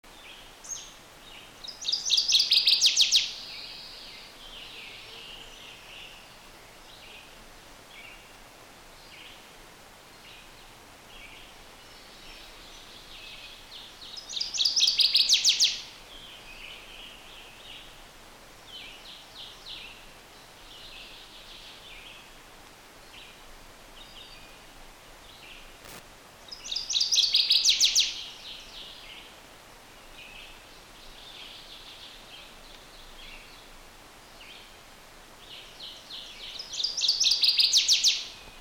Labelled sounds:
Northern Waterthrush (Parkesia noveboracensis)
- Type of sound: song
- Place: Bigelow Hollow State Park, Breakneck Pond area, Union, CT, United States
- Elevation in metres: 200
- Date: 2017-05-27 13:30
- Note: concealed in Kalmia laurels and other undergrowth near edge of lake